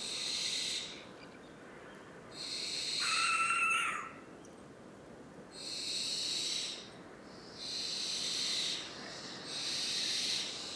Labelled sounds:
Western Barn Owl (Tyto alba)